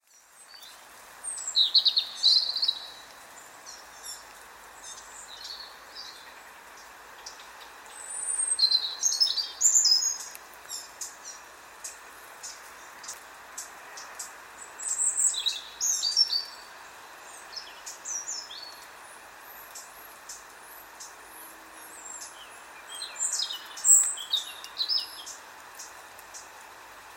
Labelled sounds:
European Robin (Erithacus rubecula)
- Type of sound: song
- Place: Parque de Lazer do Castelinho (near Vila Nova de Cerveira), Vila Nova de Cerveira, Viana do Castelo, Portugal
- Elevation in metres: 0
- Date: 2020-10-24 12:16
- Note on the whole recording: Wind